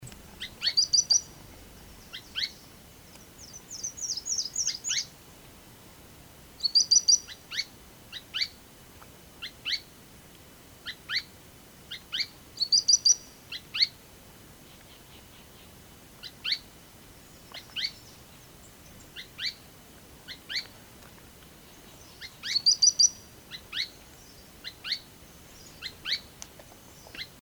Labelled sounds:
Semicollared Hawk (Accipiter collaris)
- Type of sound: song
- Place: Municipio El Calvario (Meta), Colombia
- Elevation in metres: 2100
- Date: 2012-03-03 07:59